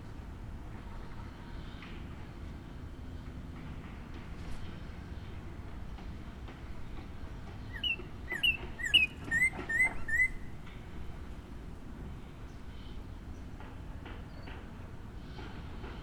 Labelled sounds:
Northern Cardinal (Cardinalis cardinalis)
- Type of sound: song